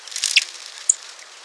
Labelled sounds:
Song Thrush (Turdus philomelos)
- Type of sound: alarm call
- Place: Héliport CROSS Gris Nez (near Audinghen), Pas-de-Calais, Hauts-de-France, France
- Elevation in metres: 50
- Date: 2022-10-29 09:00